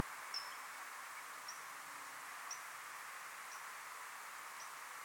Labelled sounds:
Eurasian Coot (Fulica atra)
- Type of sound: flight call
- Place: Maarn, Utrechtse Heuvelrug, Utrecht, Netherlands
- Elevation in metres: 10
- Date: 2018-04-14 23:00
- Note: Recorder runs all night in backgarden to record nocturnal migrants